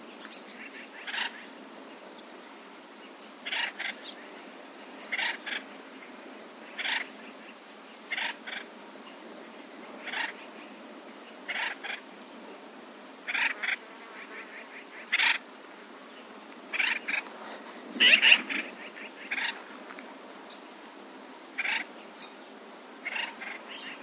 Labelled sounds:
Yellow-billed Magpie (Pica nuttalli)
- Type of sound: call